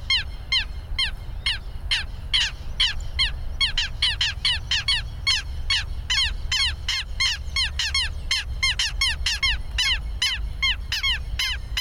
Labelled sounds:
Southern Lapwing (Vanellus chilensis)
- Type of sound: song